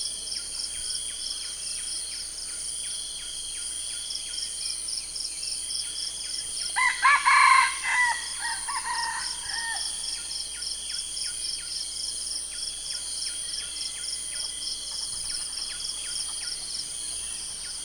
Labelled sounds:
Red Junglefowl (Gallus gallus)
- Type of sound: song